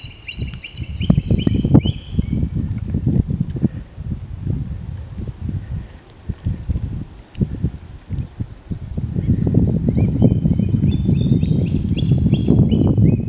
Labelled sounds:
Common Black Hawk (Buteogallus anthracinus)
- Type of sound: flight call
- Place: Usulután, El Salvador
- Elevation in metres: 0
- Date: 2015-12-31 10:00